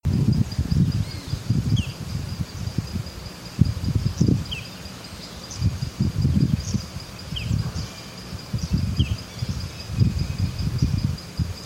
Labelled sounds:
Lesser Yellowlegs (Tringa flavipes)
- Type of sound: call
- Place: Campus da Universidade Federal do Acre, Brazil
- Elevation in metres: 160
- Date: 2017-10-11 15:55